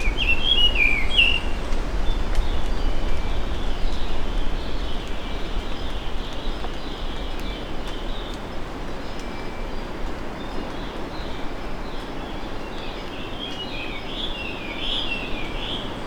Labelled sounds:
Forest Rock Thrush (Monticola sharpei)
- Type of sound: song